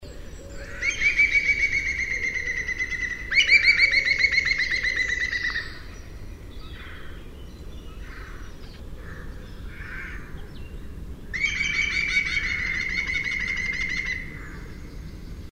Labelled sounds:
Iberian Green Woodpecker (Picus sharpei)
- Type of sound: song
- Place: P.N. Serra de Collserola El Barcelonès (near Barcelona), Barcelona, Catalonia, Spain
- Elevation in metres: 440
- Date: 1996-03-20 08:00